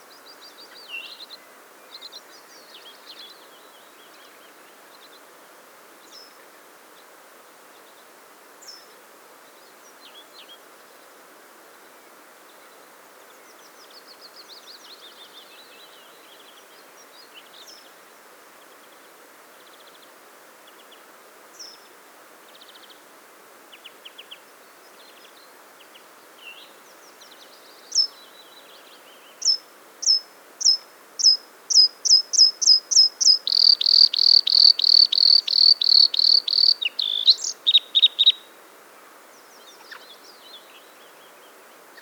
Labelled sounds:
Bluethroat (Luscinia svecica)
- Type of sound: song